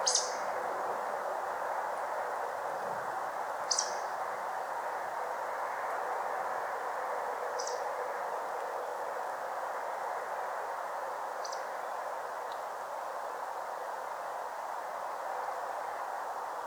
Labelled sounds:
Eurasian Woodcock (Scolopax rusticola)